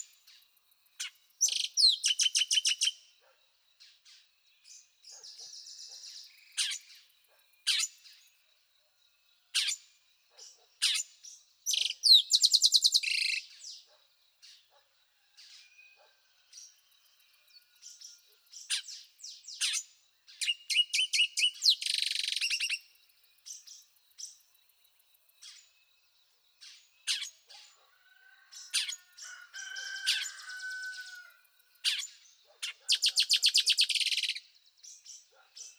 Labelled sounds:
White-throated Towhee (Melozone albicollis)
- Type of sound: dawn song